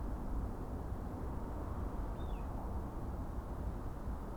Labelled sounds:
Eurasian Wigeon (Mareca penelope)
- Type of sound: nocturnal flight call
- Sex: male
- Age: adult
- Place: Great Britain (near Huddersfield), West Yorkshire, England, United Kingdom
- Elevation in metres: 150
- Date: 2022-11-13 00:21